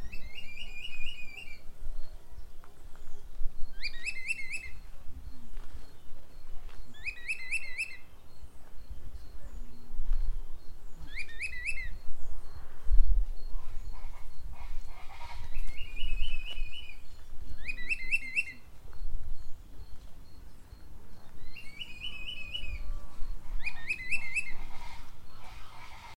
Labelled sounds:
Bright-rumped Attila (Attila spadiceus)
- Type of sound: song